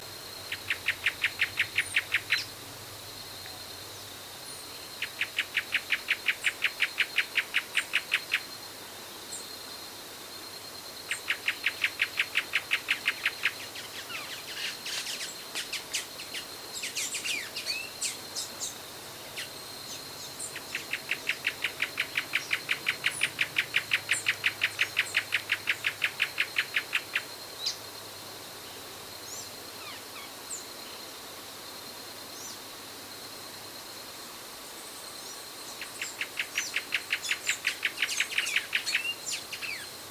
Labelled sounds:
Serra Antwren (Formicivora serrana)
- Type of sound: song
- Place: Belo Vale, Minas Gerais, Brazil
- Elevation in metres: 800
- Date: 2013-04-24 09:12